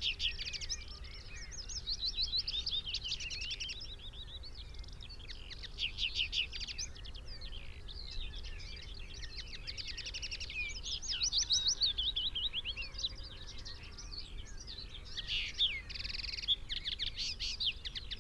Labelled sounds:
Willow Warbler (Phylloscopus trochilus)
- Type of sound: song